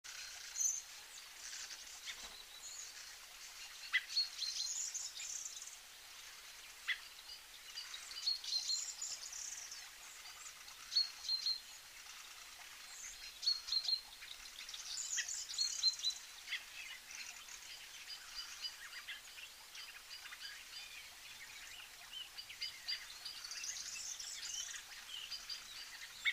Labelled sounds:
Redwing (Turdus iliacus)
- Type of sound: call, subsong
- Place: cortijo los quejigares, sierra de las nieves, málaga, andalucía, Spain
- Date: 2016-02-02